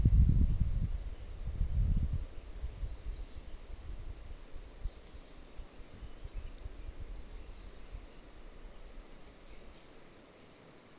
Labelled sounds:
Spotted Elachura (Elachura formosa)
- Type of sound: song
- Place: Huzhou, Zhejiang, China
- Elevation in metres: 950
- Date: 2023-06-03 05:26